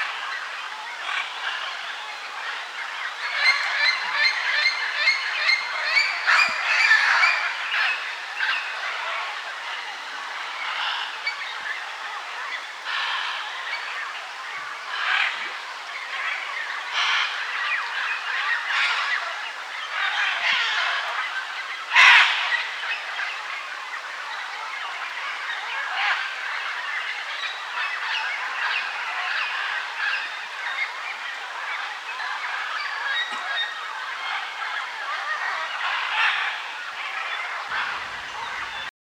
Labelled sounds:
Scarlet Macaw (Ara macao)